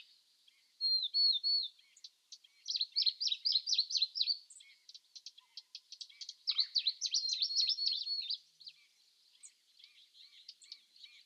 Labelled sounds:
Dusky Warbler (Phylloscopus fuscatus)
- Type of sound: song